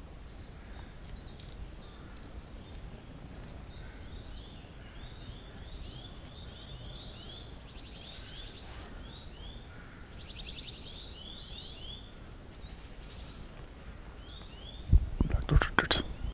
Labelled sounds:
Black-throated Bushtit (Aegithalos concinnus)
- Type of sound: call